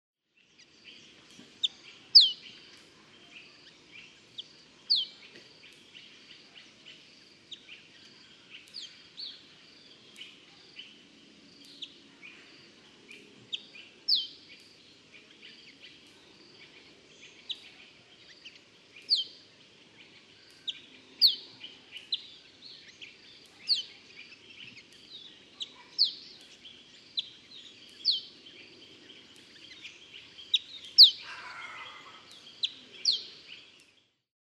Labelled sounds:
Scarlet-chested Sunbird (Chalcomitra senegalensis)
- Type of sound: call
- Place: Tzaneen area, Limpopo, South Africa
- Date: 2013-02-05 08:00